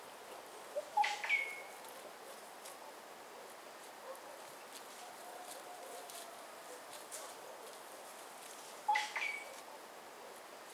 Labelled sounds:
Russet-backed Oropendola (Psarocolius angustifrons)
- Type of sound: call
- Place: Yellow House trail, Mindo, Pichincha, Ecuador
- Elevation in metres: 1300
- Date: 2019-10-21 11:30
- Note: Didn't get to see the bird, stayed in the canopy, waited for half an hour but no movement at all so we left. Sounded like an Oropendola to me, but I don't have much experience with them so I'm not 100% sure